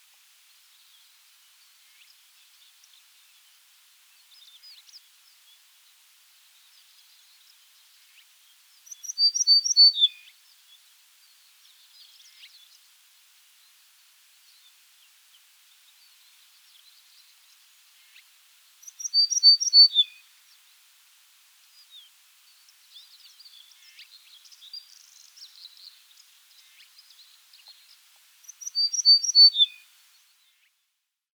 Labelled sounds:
Ortolan Bunting (Emberiza hortulana)
- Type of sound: song